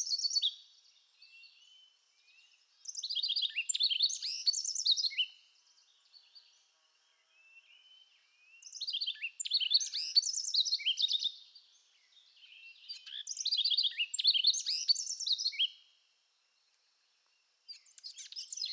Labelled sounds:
House Wren (Troglodytes aedon)
- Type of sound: song